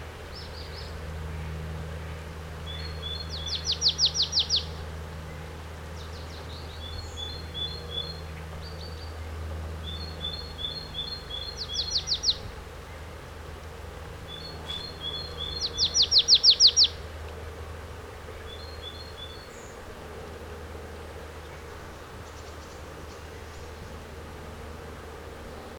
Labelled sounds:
Marsh Tit (Poecile palustris)